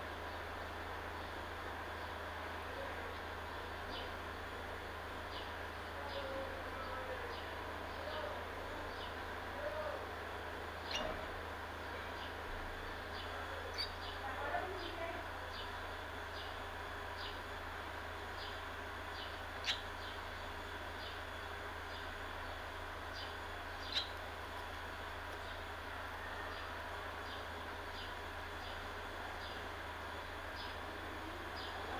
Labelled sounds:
Barn Swallow (Hirundo rustica)
- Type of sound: begging call